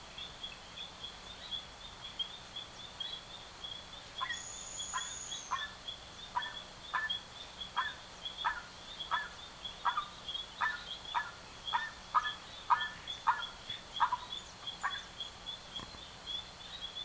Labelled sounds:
Cauca Guan (Penelope perspicax)